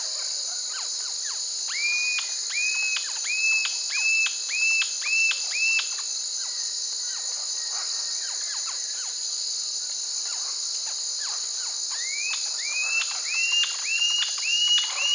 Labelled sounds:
Blue-necked Jacamar (Galbula cyanicollis)
- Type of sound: song
- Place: Reserva Natural Palmarí, Rio Javarí, AM, Brazil
- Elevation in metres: 80
- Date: 2018-09-05 09:30